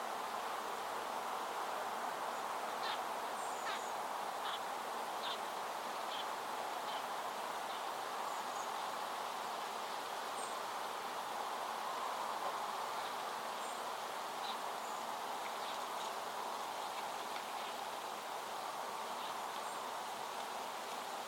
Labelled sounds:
Jack Snipe (Lymnocryptes minimus)
- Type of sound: nocturnal flight call
- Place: Bekemaheerd, Groningen, Groningen, Netherlands
- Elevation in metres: 0
- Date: 2020-11-28 07:00